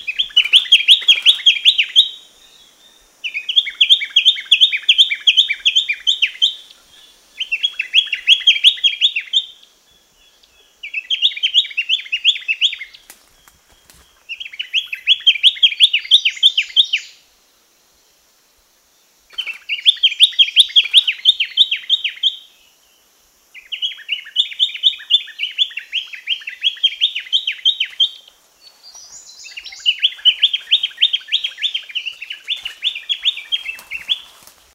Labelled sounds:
Dark Newtonia (Newtonia amphichroa)
- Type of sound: song